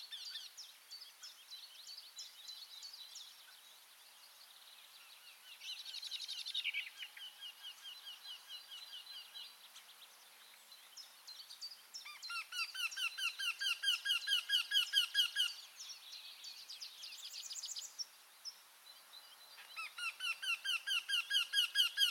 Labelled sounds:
Eurasian Wryneck (Jynx torquilla)
- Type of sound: song